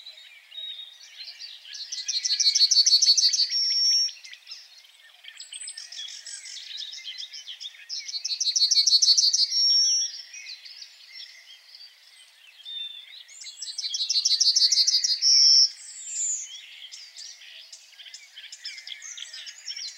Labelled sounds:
Yellowhammer (Emberiza citrinella)
- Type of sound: song